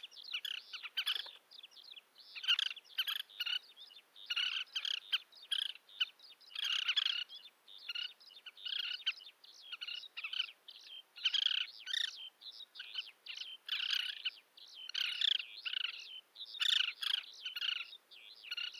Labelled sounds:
Oriental Pratincole (Glareola maldivarum)
- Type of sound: alarm call